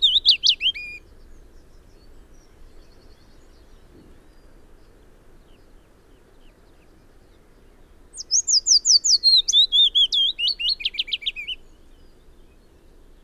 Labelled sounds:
Willow Warbler (Phylloscopus trochilus)
- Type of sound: song